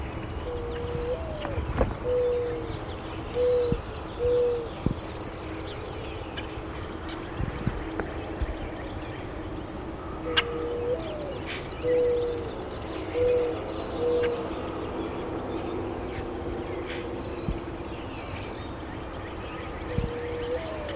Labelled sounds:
Chipping Sparrow (Spizella passerina)
- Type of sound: song
- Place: Michigan, Monroe County, United States
- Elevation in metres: 185
- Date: 2007-05-07
- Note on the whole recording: Breaks in song are unusual